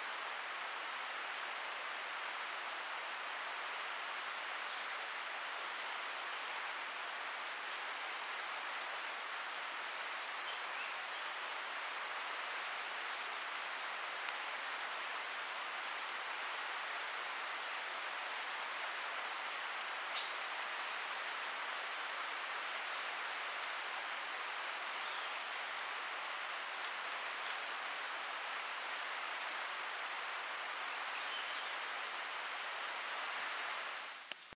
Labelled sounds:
Brown Violetear (Colibri delphinae)
- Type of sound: song